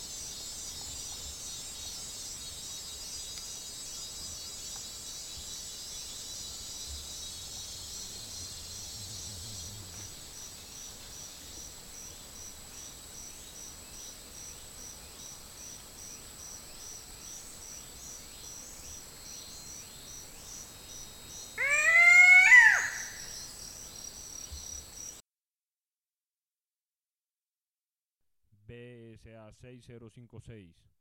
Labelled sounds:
Grey-headed Kite (Leptodon cayanensis)
- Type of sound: song